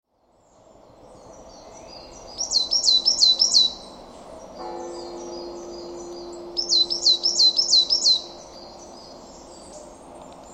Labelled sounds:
Coal Tit (Periparus ater)
- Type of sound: song
- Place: Sisalde, Ames, A Coruña, Galicia, Spain
- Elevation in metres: 30
- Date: 2023-01-21 12:00